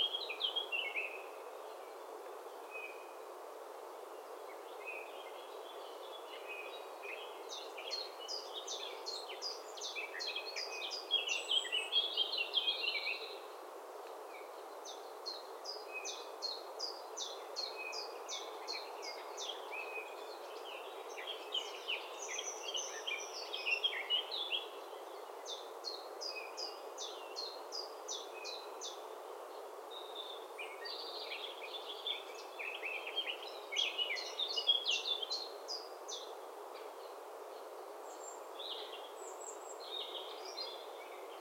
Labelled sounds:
Eurasian Blackcap (Sylvia atricapilla)
- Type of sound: song